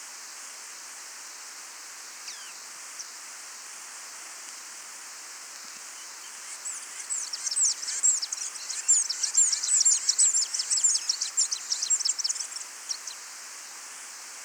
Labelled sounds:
Long-tailed Reed Finch (Donacospiza albifrons)